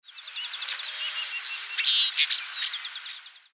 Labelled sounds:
White-browed Blackbird (Leistes superciliaris)
- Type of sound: song
- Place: Las Vinchucas, Tapalque, Buenos Aires, Argentina
- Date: 2004-01-01